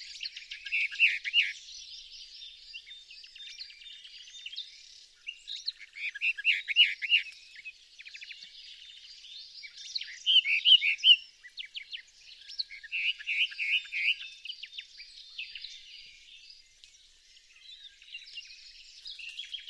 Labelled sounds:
Western Orphean Warbler (Curruca hortensis)
- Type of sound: song